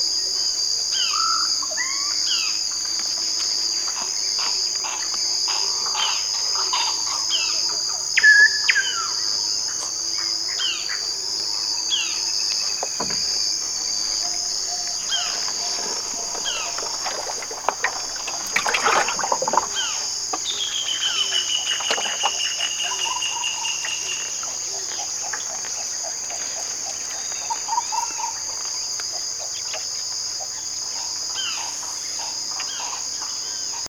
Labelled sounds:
White-lored Spinetail (Synallaxis albilora)
- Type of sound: call